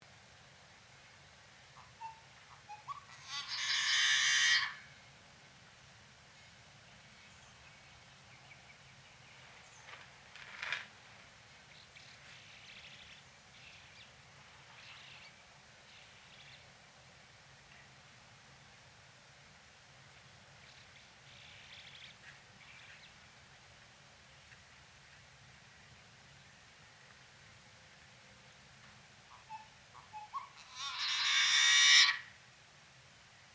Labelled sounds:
Yellow-headed Blackbird (Xanthocephalus xanthocephalus)
- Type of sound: song
- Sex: male
- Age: adult
- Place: Hidden Beaches, Blythe, Riverside County, California, United States
- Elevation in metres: 80
- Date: 2020-04-08 09:00
- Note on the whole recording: About 15m away in suburban yard